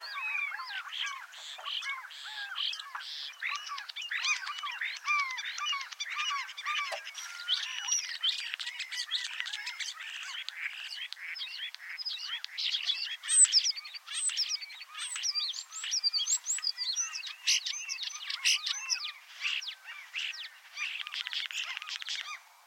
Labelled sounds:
Common Starling (Sturnus vulgaris)
- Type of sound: song
- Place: TISNES, TROMSOE, Norway
- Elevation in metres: 10
- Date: 2017-05-03 12:11
- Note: Telinga stereo H5, sitting on ground singing